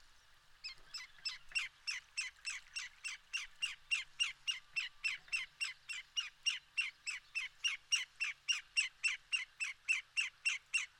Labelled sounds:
Greater Yellowlegs (Tringa melanoleuca)
- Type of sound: alarm call
- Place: Paredones, Ahome, Sinaloa, Mexico
- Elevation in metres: 0
- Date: 2020-03-08 11:30
- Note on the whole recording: wiltronics mono amplified tascam DR05 audacity normalized at -10 db and aufilter to remove low noise